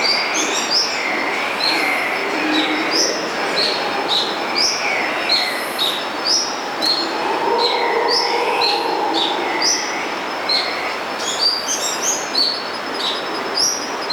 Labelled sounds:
Crested Ant Tanager (Habia cristata)
- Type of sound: duet, song
- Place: Alto Bonito, Cañón del río Barbas, Vereda Cruces, Filandia, Quindío, Colombia
- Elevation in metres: 1850
- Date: 2009-03-14 17:40
- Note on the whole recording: Grupo de cinco individuos, dos cantando en dueto, en estrato medio, al lado de quebrada. Alouatta seniculus al fondo. OHM053B2553